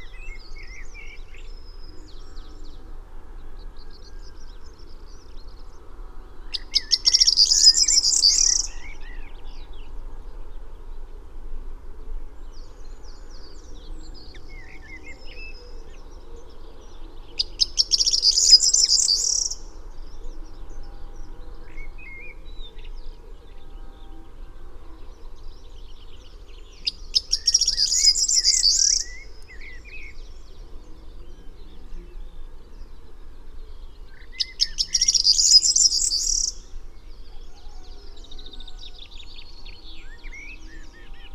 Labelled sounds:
Corn Bunting (Emberiza calandra)
- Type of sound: song